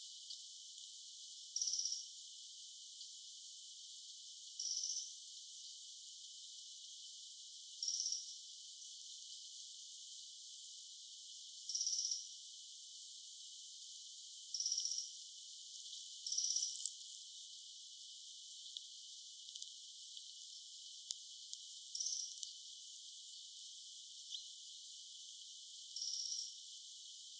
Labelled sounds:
Red-breasted Flycatcher (Ficedula parva)
- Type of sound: call